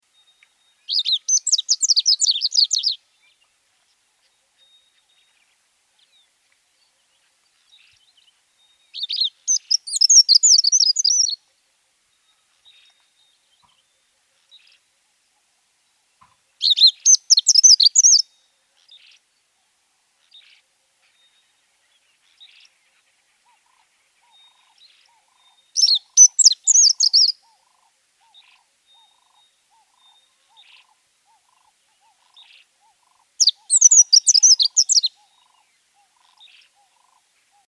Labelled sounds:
Foxy Lark (Calendulauda alopex)
- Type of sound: song
- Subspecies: intercedens
- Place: Mega-Soda area, Oromia, Ethiopia
- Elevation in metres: 1500
- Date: 2015-12-21